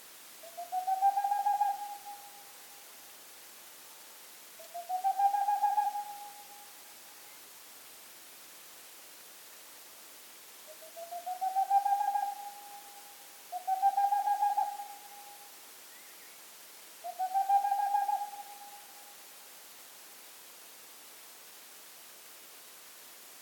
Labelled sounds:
Boreal Owl (Aegolius funereus)
- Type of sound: song